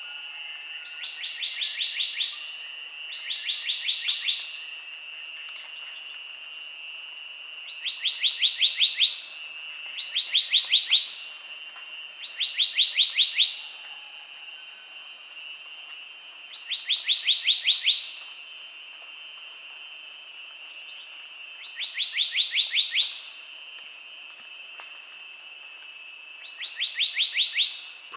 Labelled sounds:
Black-naped Monarch (Hypothymis azurea)
- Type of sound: song